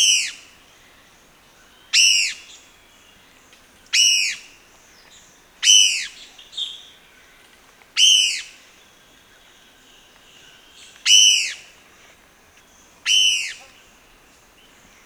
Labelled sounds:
Tufted Antshrike (Mackenziaena severa)
- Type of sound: call